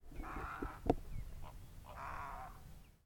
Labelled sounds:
Western Reef Heron (Egretta gularis)
- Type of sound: call
- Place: Bhalghelam Island, United Arab Emirates
- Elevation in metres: 0
- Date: 2020-12-19 12:30